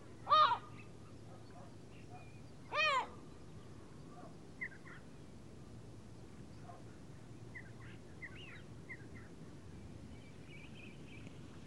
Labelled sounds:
Lesser Black-backed Gull (Larus fuscus)
- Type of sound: flight call